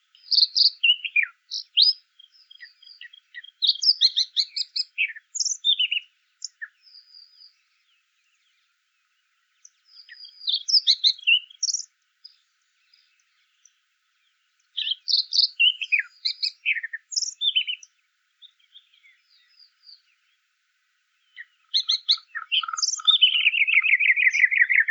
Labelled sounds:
White-throated Robin-Chat (Cossypha humeralis)
- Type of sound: song
- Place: Klerksdorp, Southern DC, North West, South Africa
- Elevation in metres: 1400
- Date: 2018-11-21 05:30
- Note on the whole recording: Noise filtered. Mike noise clipped off